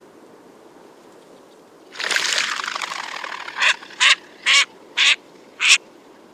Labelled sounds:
Eurasian Teal (Anas crecca)
- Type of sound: alarm call
- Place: Diaccia Botrona marsh, Castiglione della Pescaia, Italy
- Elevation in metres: 0
- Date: 2010-03-05 18:00
- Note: alarm call of female when flushed